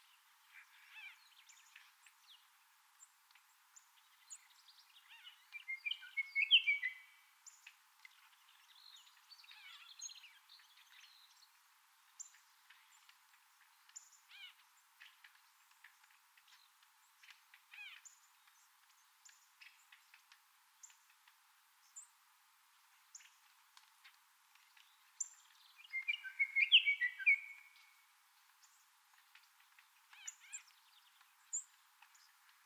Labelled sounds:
Scott's Oriole (Icterus parisorum)